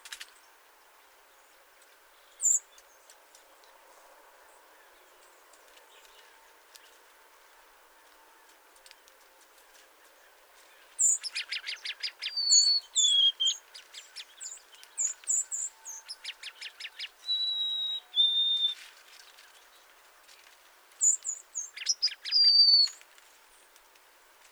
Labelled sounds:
White-throated Sparrow (Zonotrichia albicollis)